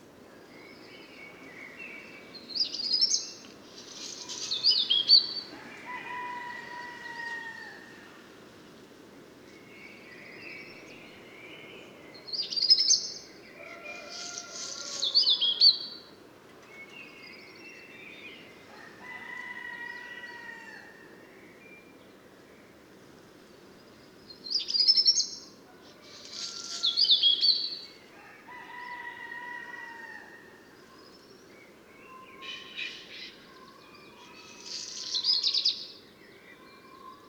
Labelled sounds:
Black Redstart (Phoenicurus ochruros)
- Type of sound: song